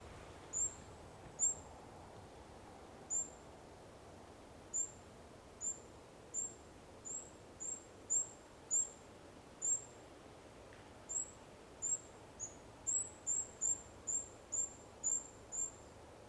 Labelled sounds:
European Crested Tit (Lophophanes cristatus)
- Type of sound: call
- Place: Gmina Rydzyna (near Tarnowałąka), leszczyński, Greater Poland Voivodeship, Poland
- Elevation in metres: 100
- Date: 2021-11-06 15:55
- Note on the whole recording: Young coniferous forest. Call from young pine trees. Recorder Zoom H5+ Sennheiser MKE 600. No edit